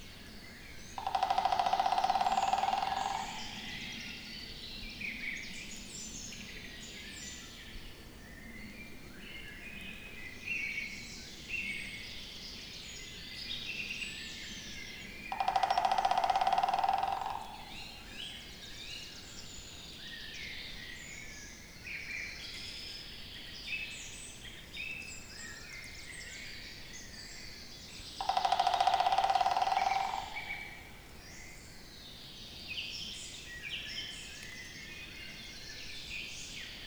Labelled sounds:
White-backed Woodpecker (Dendrocopos leucotos)
- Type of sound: drumming
- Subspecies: leucotos
- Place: Nagyoroszi, Rétság District, Nógrád County, Hungary
- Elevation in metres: 440
- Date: 2014-05-01 05:25